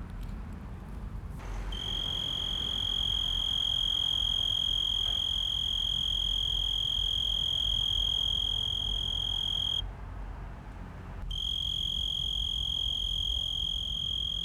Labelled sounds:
Oecanthus dulcisonans
- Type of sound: calling song